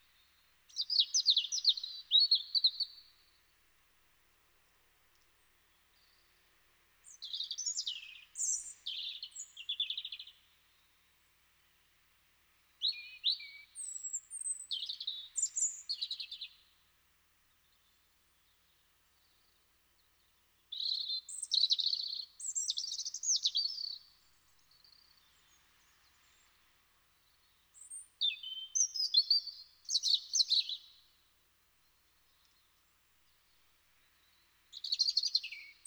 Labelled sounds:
European Robin (Erithacus rubecula)